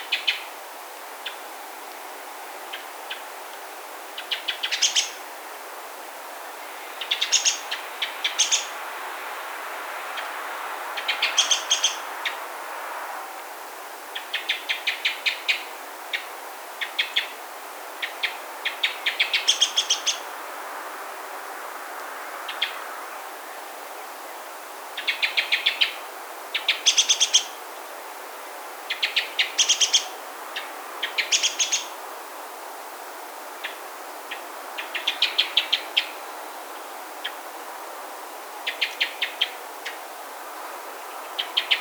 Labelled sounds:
Song Thrush (Turdus philomelos)
- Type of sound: alarm call